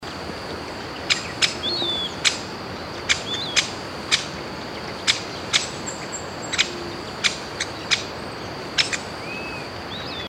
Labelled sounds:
Smoky-brown Woodpecker (Leuconotopicus fumigatus)
- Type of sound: call
- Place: Jujuy: PN Calilegua, Argentina
- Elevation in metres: 1500
- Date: 2000-01-30 17:15
- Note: Also Chlorospingus ophthalmicus? Tape ref. (A 568-577)